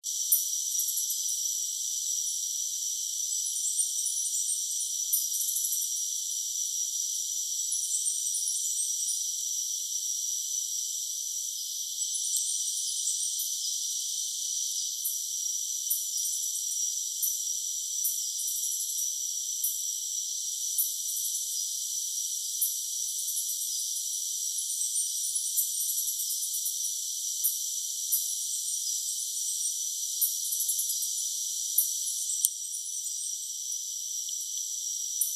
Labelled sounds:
Orange-billed Sparrow (Arremon aurantiirostris)
- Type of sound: song
- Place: Bajo Barranca, La Angostura, San Ramón, Provincia de Alajuela, Costa Rica
- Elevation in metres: 340
- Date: 2018-08-21 17:00